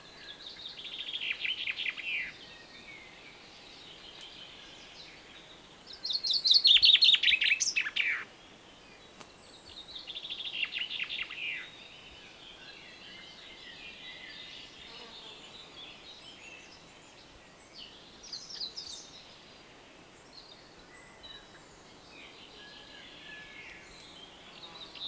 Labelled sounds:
Common Chaffinch (Fringilla coelebs)
- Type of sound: song